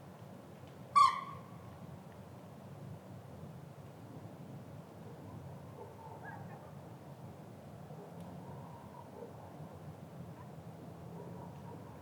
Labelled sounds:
Common Moorhen (Gallinula chloropus)
- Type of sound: call
- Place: Bobingen / Schwettinger -in Bayern, Germany
- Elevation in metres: 516
- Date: 2022-03-13